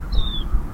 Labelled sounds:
Dunlin (Calidris alpina)
- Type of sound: flight call
- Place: Tessenderlo, Limburg, Vlaanderen, Belgium
- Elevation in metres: 30
- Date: 2017-11-01 08:15